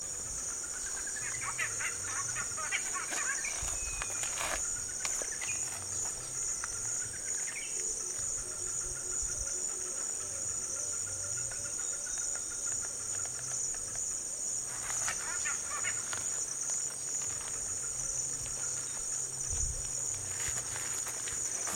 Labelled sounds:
Swamp Palm Bulbul (Thescelocichla leucopleura)
- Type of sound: song
- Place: Track E of Gyankobo, Twifo, Central., Ghana
- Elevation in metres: 140
- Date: 2017-11-25 08:01